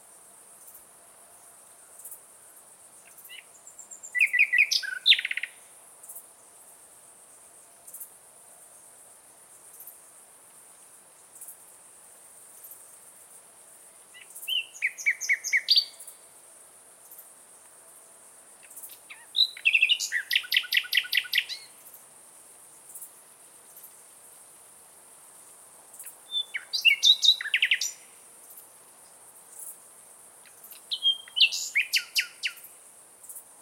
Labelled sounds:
Common Nightingale (Luscinia megarhynchos)
- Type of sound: song